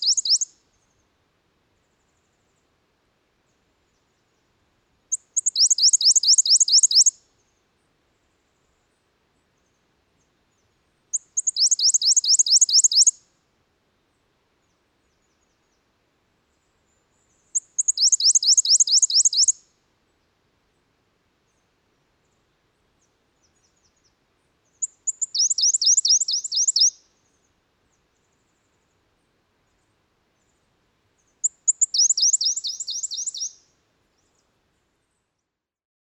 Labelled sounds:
Western Crowned Warbler (Phylloscopus occipitalis)
- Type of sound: song